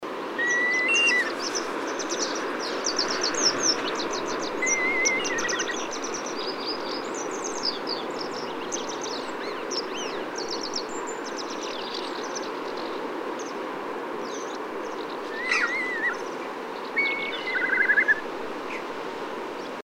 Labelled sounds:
Black Kite (Milvus migrans)
- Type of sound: series of calls
- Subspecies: lineatus
- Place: near Uliastai, Mongolia
- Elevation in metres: 2560
- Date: 2013-05-29 07:47